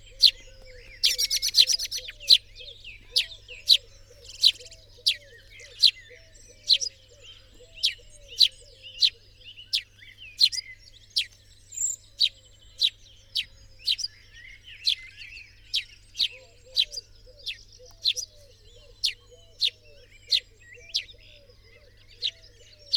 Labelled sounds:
Eurasian Tree Sparrow (Passer montanus)
- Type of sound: call